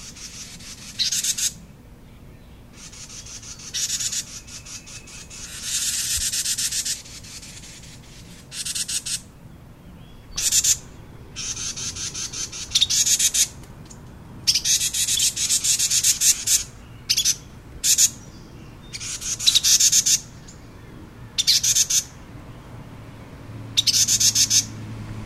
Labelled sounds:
Carolina Wren (Thryothorus ludovicianus)